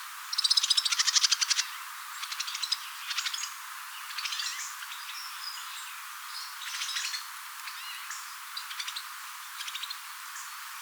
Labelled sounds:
Barn Swallow (Hirundo rustica)
- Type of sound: call
- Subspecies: tytleri
- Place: Rechka Mishiha village at Baikal Ringing Station, Tankhoy, Irkutsk, Russian Federation
- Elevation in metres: 461
- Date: 2018-05-27 14:20